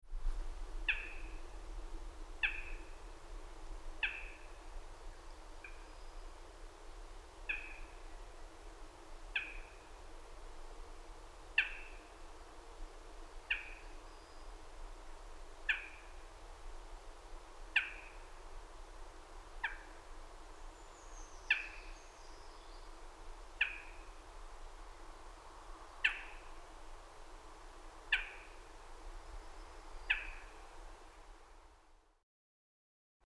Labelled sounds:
Northern Goshawk (Accipiter gentilis)
- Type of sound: call
- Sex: male
- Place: Gmina Lipowiec Kościelny, mławski, mazowieckie, Poland
- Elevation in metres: 170
- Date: 2017-03-11 06:00
- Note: Bird near the nest. Habitat: old pine forest